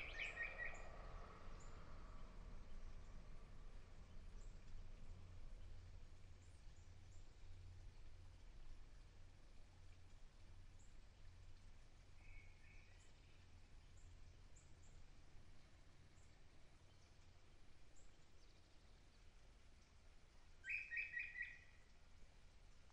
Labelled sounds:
Brown Tinamou (Crypturellus obsoletus)
- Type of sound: song